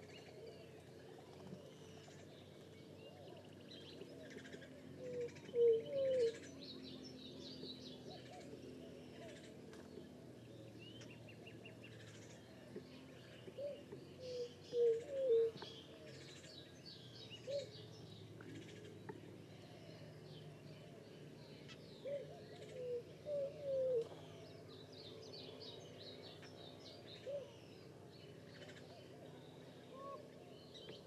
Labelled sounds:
White-tipped Dove (Leptotila verreauxi)